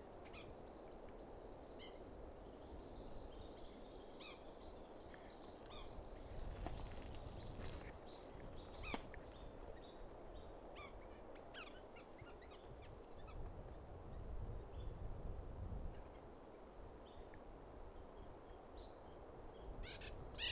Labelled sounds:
White-breasted Nuthatch (Sitta carolinensis)
- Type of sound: call